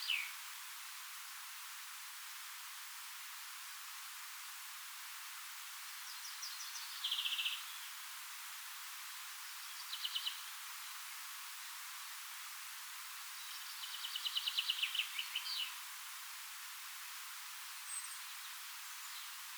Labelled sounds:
Common Chaffinch (Fringilla coelebs)
- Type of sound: song